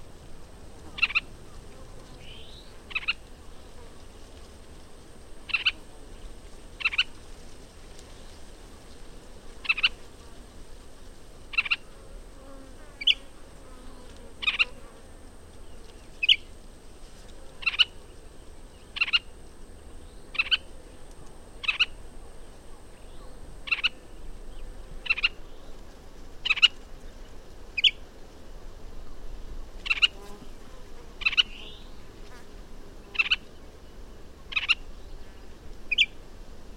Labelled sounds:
Grey Silky-flycatcher (Ptiliogonys cinereus)
- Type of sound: call